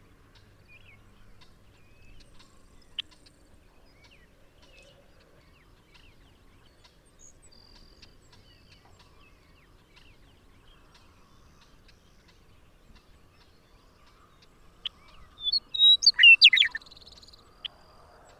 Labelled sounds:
Western Meadowlark (Sturnella neglecta)
- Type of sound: song